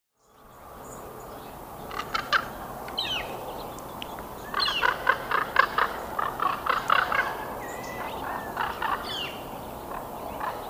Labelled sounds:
Northern Raven (Corvus corax)
- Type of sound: flight call
- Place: Percha Dam, Caballo Lake State Park, Sierra Co., New Mexico, United States
- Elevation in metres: 1300
- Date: 2016-12-24 10:17